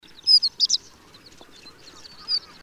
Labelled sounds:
Horned Lark (Eremophila alpestris)
- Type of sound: call
- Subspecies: brandti
- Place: Telmen Nuur, Mongolia
- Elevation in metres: 2170
- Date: 2013-05-25 21:16